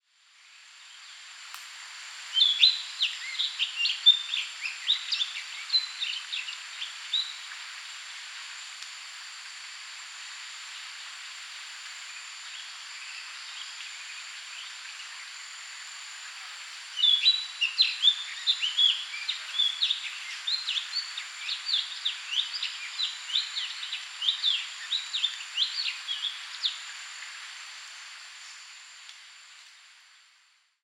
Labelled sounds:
Green-backed Flycatcher (Ficedula elisae)
- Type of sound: song
- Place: Nee Soon Swamp, Singapore
- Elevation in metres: 40
- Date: 2021-03-21 07:30